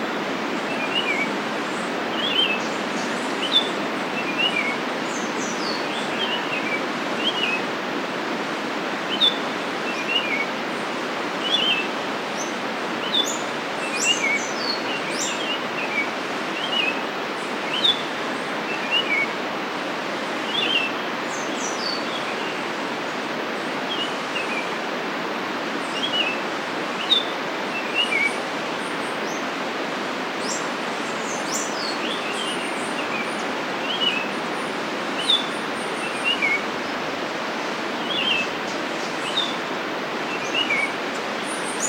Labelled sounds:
Buff-throated Saltator (Saltator maximus)
- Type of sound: song